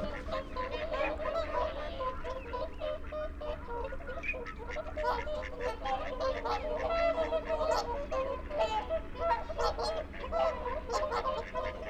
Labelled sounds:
Whooper Swan (Cygnus cygnus)